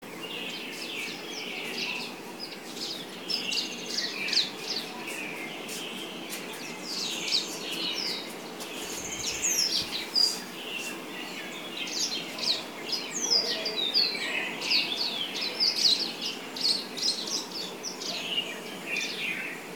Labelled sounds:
Mauritius Grey White-eye (Zosterops mauritianus)
- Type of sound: call
- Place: Port Louis, Port Louis, Port Louis, Mauritius
- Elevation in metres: 280
- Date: 2014-01-11 07:00